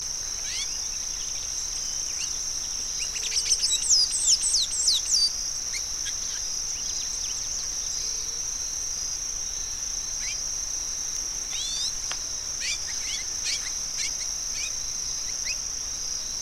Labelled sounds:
Palm Tanager (Thraupis palmarum)
- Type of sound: call, song
- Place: Finca Monteverde at Olinda II, Merida, Venezuela
- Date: 2000-07-26 17:00
- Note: ID certainty 100%. (Archiv. tape 113 side A track 14 seq. A)